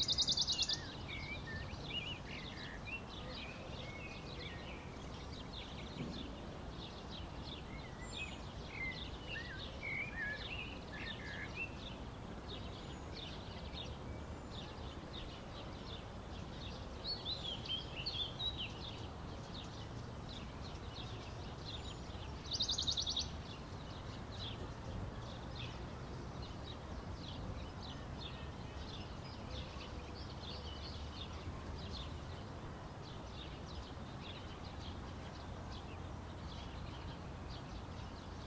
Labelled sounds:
Western Bonelli's Warbler (Phylloscopus bonelli)
- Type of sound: song